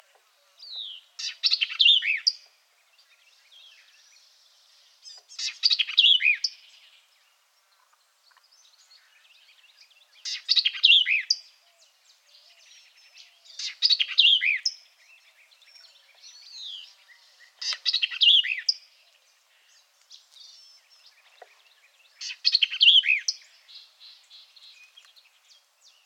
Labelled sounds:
White-eyed Vireo (Vireo griseus)
- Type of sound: song
- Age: adult
- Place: Rocksprings, Edwards County, Texas, United States
- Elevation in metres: 550
- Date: 2020-07-05 07:55